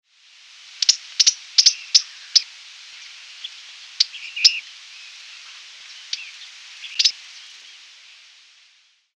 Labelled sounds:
Dark-bellied Cinclodes (Cinclodes patagonicus)
- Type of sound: call
- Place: PN Lanin, Lago Quillen, Neuquen, Argentina
- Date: 2004-04-02